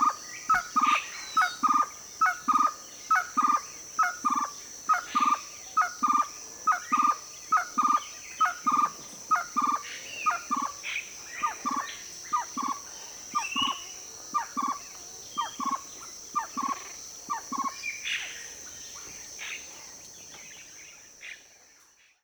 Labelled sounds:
Chestnut-headed Crake (Rufirallus castaneiceps)
- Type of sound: song